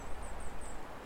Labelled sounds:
Goldcrest (Regulus regulus)
- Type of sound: call
- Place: Val d'Aran, Lleida, Catalunya, Spain
- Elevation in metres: 1200
- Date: 2020-07-12 15:00